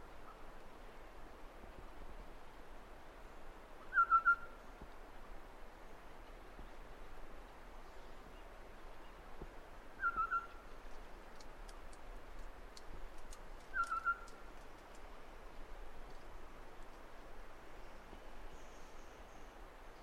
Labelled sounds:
Streak-breasted Scimitar Babbler (Pomatorhinus ruficollis)
- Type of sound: call